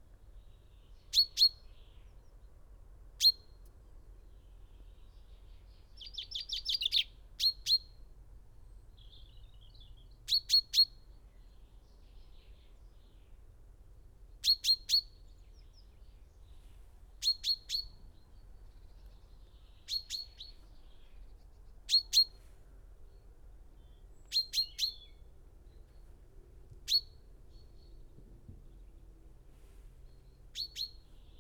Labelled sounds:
Common Chaffinch (Fringilla coelebs)